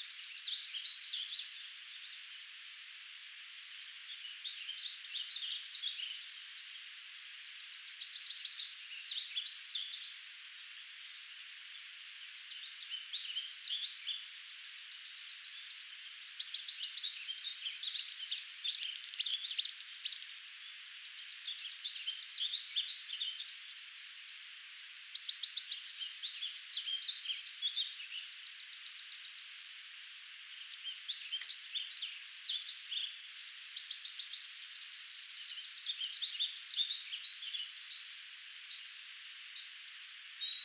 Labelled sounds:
Tennessee Warbler (Leiothlypis peregrina)
- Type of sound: song